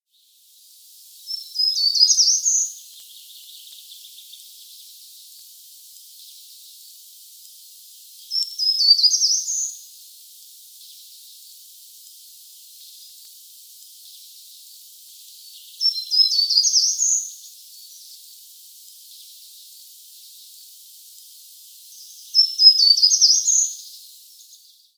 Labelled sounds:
Short-toed Treecreeper (Certhia brachydactyla)
- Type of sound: song
- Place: Riesewohld, Dithmarschen, Schleswig-Holstein, Germany
- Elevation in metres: 23
- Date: 2009-04-25